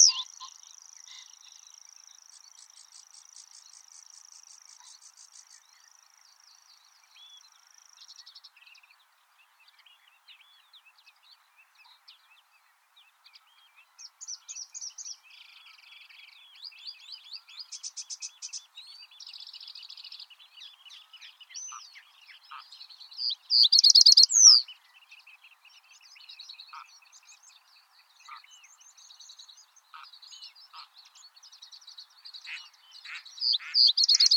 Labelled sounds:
Common Reed Bunting (Emberiza schoeniclus)
- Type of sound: song